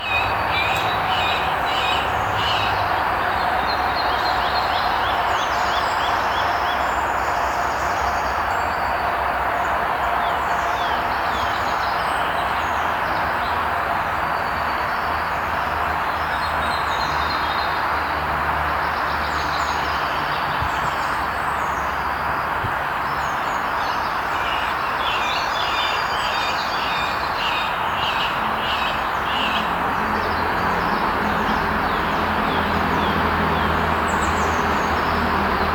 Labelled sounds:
Middle Spotted Woodpecker (Dendrocoptes medius)
- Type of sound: call, song
- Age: adult
- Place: Vordenstein (near Schoten), Antwerpen, Vlaams Gewest, Belgium
- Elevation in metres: 10
- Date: 2019-04-07
- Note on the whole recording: Normalised at -3dB, Highpass filter (250Hz) applied